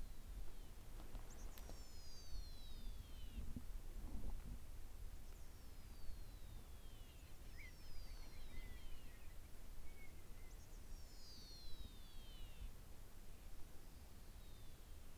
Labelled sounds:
Yellowish Pipit (Anthus lutescens)
- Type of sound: song